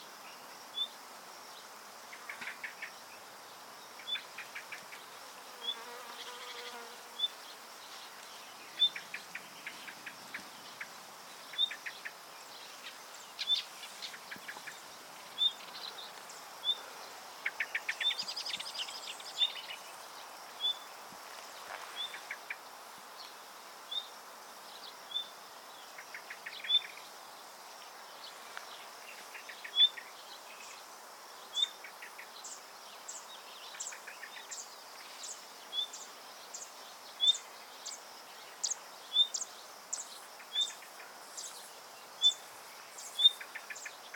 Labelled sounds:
Common Nightingale (Luscinia megarhynchos)
- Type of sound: call
- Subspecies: megarhynchos
- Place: Segrià (near Lleida), Lérida, Cataluña, Spain
- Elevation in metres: 180
- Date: 2019-06-08 10:43
- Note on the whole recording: Calls made by a Common Nightingale from cover. High pass filter applied below 1kHz